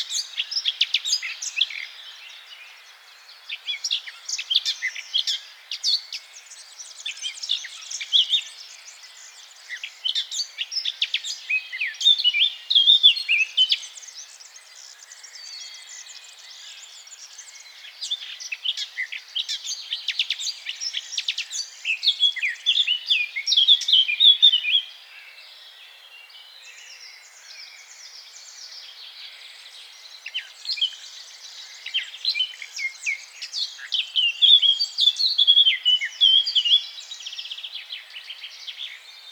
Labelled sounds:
Eurasian Blackcap (Sylvia atricapilla)
- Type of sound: song